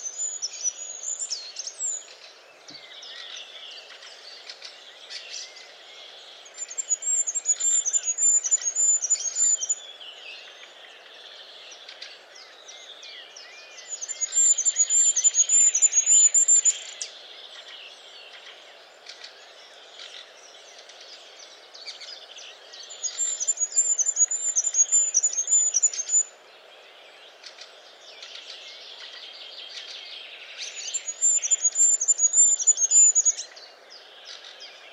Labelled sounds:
Goldcrest (Regulus regulus)
- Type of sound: song